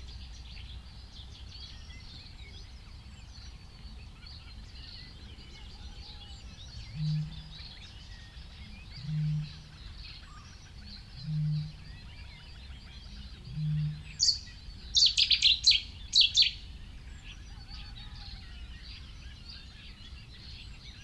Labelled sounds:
Eurasian Bittern (Botaurus stellaris)
- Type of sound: song